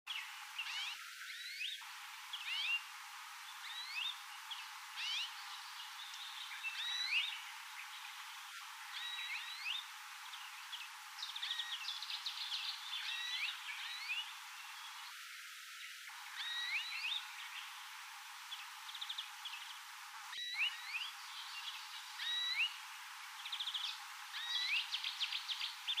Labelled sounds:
European Greenfinch (Chloris chloris)
- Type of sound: alarm call
- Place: observatorio del acebrón, el rocío, huelva, andalucía, Spain
- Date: 2015-06-15